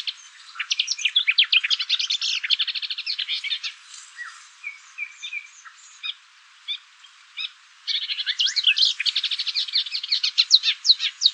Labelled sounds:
Marsh Warbler (Acrocephalus palustris)
- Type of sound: song